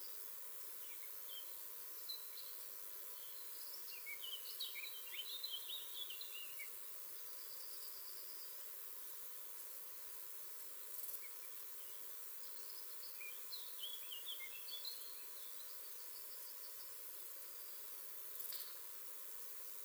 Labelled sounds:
Eurasian Blackcap (Sylvia atricapilla)
- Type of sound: song